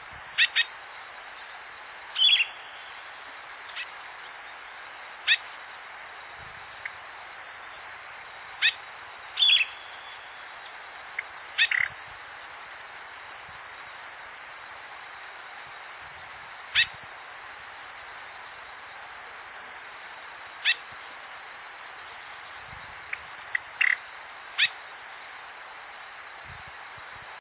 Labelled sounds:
Cinnamon Tanager (Schistochlamys ruficapillus)
- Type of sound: call
- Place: Taquaril - Petrópolis - RJ, Brazil
- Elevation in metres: 1000
- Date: 2007-04-23 06:40